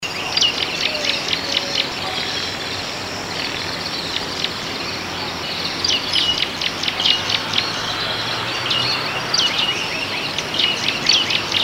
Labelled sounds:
Tawny-flanked Prinia (Prinia subflava)
- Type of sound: song
- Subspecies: melanorhyncha
- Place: Hotel Mondial, Bamenda, Cameroon
- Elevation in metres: 1300
- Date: 2012-04-03
- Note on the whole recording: singing from the brush areas behind the hotel